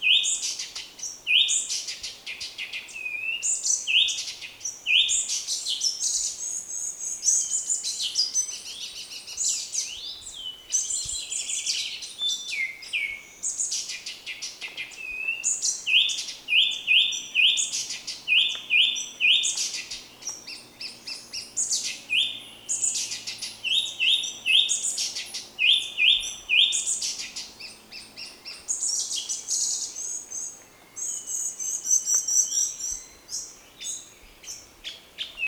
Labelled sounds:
Ochre-breasted Tanager (Chlorothraupis stolzmanni)
- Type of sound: song